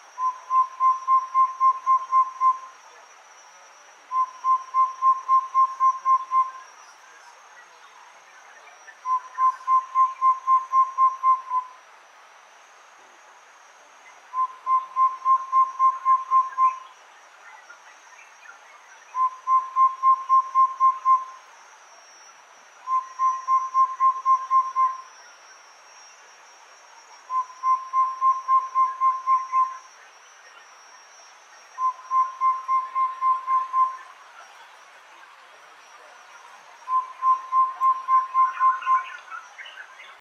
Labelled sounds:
White-spotted Flufftail (Sarothrura pulchra)
- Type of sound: song